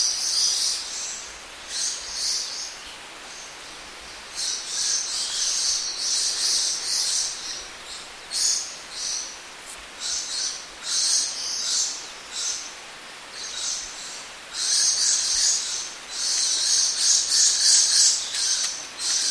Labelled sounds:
Olive-headed Lorikeet (Trichoglossus euteles)
- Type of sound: call